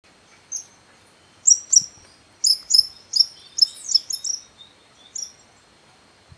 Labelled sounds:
Cattle Tyrant (Machetornis rixosa)
- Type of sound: song
- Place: Santa Rita do Novo Destino, Goiás, Chácara Jayrson, Brazil
- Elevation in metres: 500
- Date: 2018-12-26 16:50